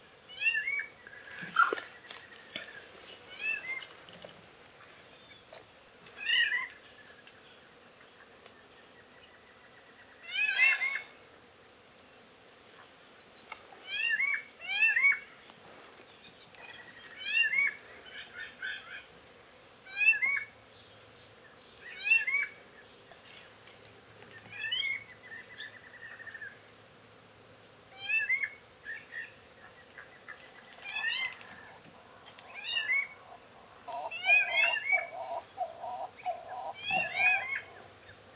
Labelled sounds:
Spectacled Thrush (Turdus nudigenis)
- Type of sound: call
- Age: adult
- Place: Foz do rio Sucupira, Porto Franco, Maranhão, Brazil
- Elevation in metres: 140
- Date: 2022-12-06 8:42
- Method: in the hand